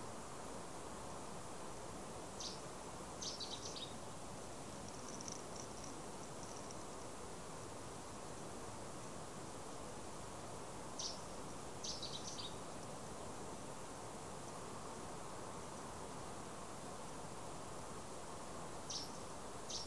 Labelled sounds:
Cetti's Warbler (Cettia cetti)
- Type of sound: song